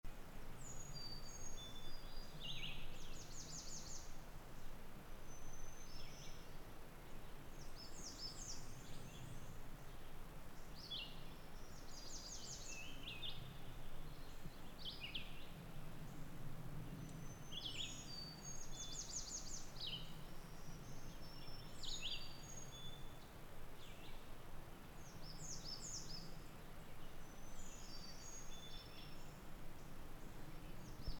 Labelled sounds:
American Redstart (Setophaga ruticilla)
- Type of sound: song
- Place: Appalachian Cove, Travelers Rest, Greenville County, South Carolina, United States
- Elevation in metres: 550
- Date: 2017-05-04 12:00
- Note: I am looking for the identity of the warbler sounding species, with two song types, between 3-4 seconds in and again between 7.5 and 8.5 seconds in. The habitat is old-growth native forest. Thanks Gary